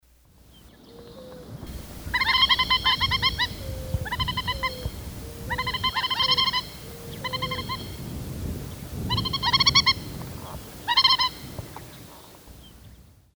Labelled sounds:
Peruvian Thick-knee (Burhinus superciliaris)
- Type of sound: flight call
- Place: Piura: Coto de Caza El Angolo, Peru
- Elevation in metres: 100